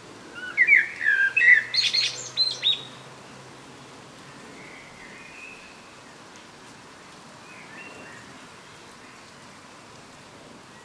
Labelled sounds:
Common Blackbird (Turdus merula)
- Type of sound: song